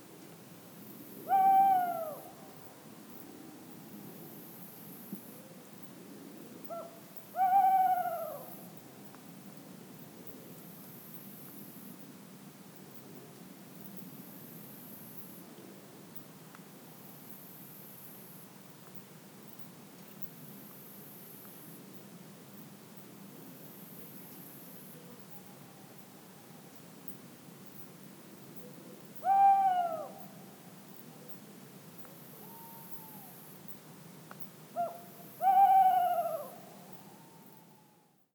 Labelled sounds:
Tawny Owl (Strix aluco)
- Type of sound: song